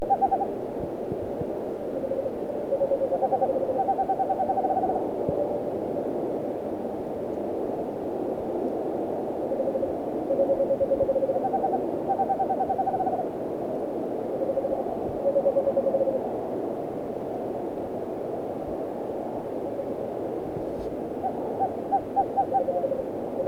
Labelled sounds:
Western Screech Owl (Megascops kennicottii)
- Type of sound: call
- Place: Camp Verde, Yavapai County, Arizona, United States
- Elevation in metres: 950
- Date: 2015-02-19 21:30